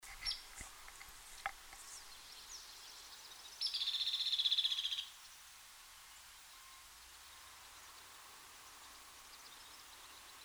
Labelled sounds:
Hairy Woodpecker (Leuconotopicus villosus)
- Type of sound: call
- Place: Charles Ilsley Park, Oakland County, Michigan, United States
- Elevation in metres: 280
- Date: 2016-07-20 08:00
- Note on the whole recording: Same bird as XC328416 Editing: High-pass filter, cutoff frequency 1kHz, some amplification. Equipment: Olympus WS-822 digital recorder with Audio-technica ATR 6550 shotgun